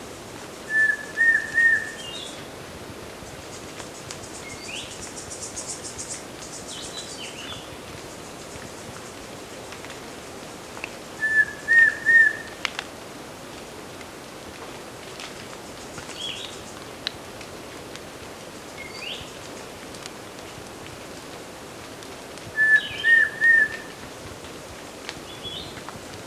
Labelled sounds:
White-bellied Antpitta (Grallaria hypoleuca)
- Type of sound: song